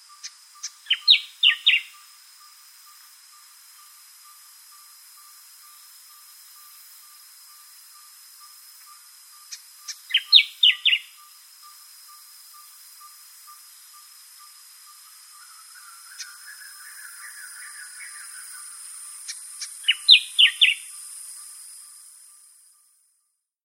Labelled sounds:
Grey Sunbird (Cyanomitra veroxii)
- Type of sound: song